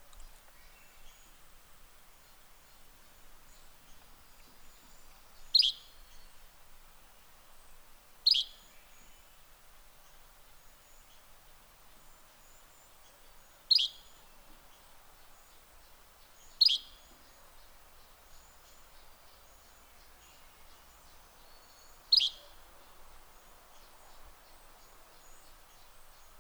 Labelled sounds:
Yellow-bellied Flycatcher (Empidonax flaviventris)
- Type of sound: song